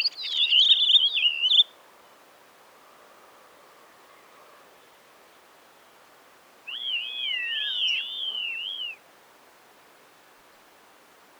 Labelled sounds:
Common Starling (Sturnus vulgaris)
- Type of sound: song